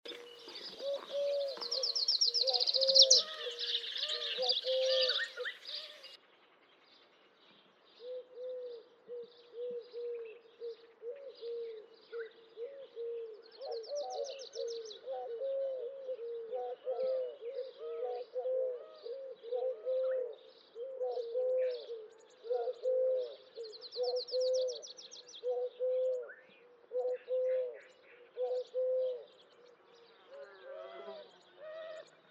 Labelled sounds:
Eurasian Collared Dove (Streptopelia decaocto)
- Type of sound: call, song
- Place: Rodeo, Hidalgo County, New Mexico, United States
- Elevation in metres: 1200
- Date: 2015-05-30 07:21
- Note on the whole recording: about a dozen doves around, multiples calling and singing; 1st recording of these birds